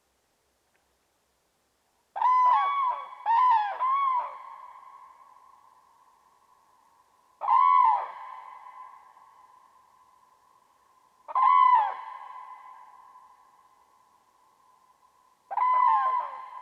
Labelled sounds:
Common Crane (Grus grus)
- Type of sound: call
- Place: Leksand, Leksand Municipality, Dalarna County, Sweden
- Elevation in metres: 260
- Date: 2023-05-21 01:00